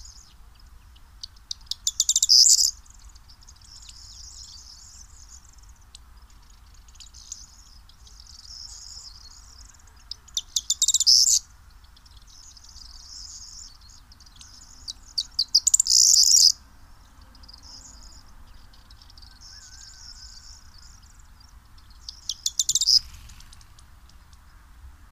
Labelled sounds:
Corn Bunting (Emberiza calandra)